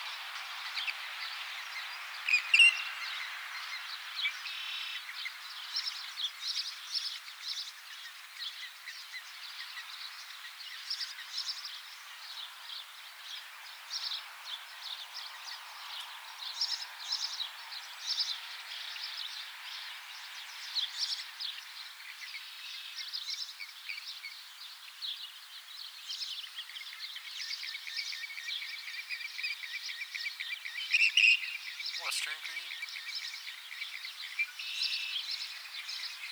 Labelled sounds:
Western Grebe (Aechmophorus occidentalis)
- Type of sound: call